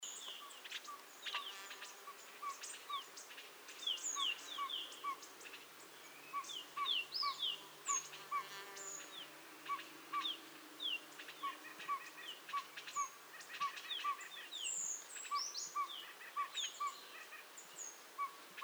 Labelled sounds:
Mountain Pygmy Owl (Glaucidium gnoma)
- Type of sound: call
- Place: Mesa El Campanero, Yécora, Sonora, Mexico
- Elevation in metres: 1900
- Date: 2013-08-16 07:04
- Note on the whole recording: Individual No 1, 3rd recording